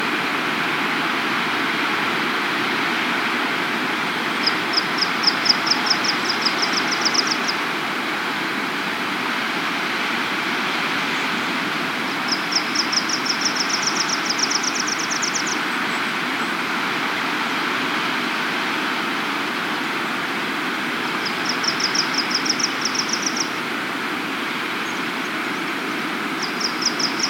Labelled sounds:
European Rock Pipit (Anthus petrosus)
- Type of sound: flight call
- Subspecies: petrosus
- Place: Goulien, Finistère, Bretagne, France
- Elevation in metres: 80
- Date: 2021-03-27 11:00